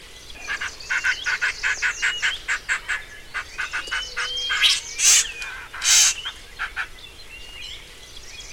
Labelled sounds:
Spotted Wren (Campylorhynchus gularis)
- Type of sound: song?
- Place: Cerro de San Juan, Nayarit, Mexico
- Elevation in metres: 1000
- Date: 2002-04-06 09:00
- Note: ID certainty 100%. (Archiv. tape 147 side A track 27 seq. A)